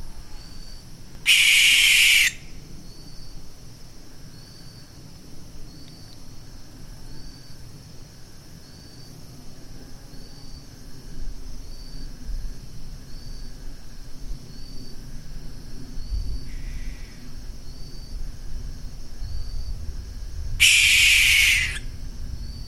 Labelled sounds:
American Barn Owl (Tyto furcata)
- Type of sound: call